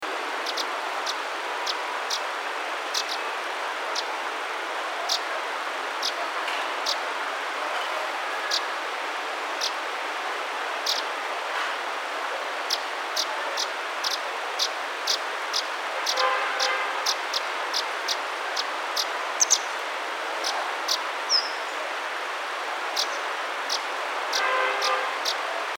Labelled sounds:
Eurasian Crag Martin (Ptyonoprogne rupestris)
- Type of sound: call, flight call
- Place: Jiuzhaigou National Park entrance, Sichuan, China
- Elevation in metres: 2000
- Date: 2013-06-05 17:39